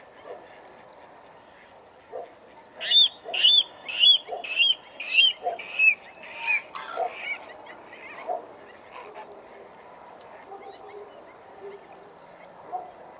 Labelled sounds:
Water Rail (Rallus aquaticus)
- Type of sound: call
- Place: Bajo Guadalquivir (near Pinzón), Sevilla, Andalucía, Spain
- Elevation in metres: 0
- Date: 2022-12-31 09:00
- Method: in the hand